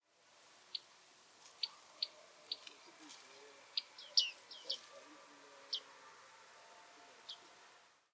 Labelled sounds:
Bearded Reedling (Panurus biarmicus)
- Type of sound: call, flight call
- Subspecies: biarmicus
- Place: Fornebu, Bærum, Viken, Norway
- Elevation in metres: 0
- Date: 2023-02-14 14:30